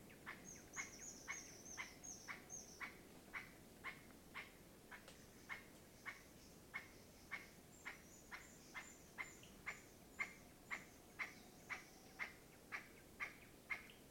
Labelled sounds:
White-throated Toucanet (Aulacorhynchus albivitta)
- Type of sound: song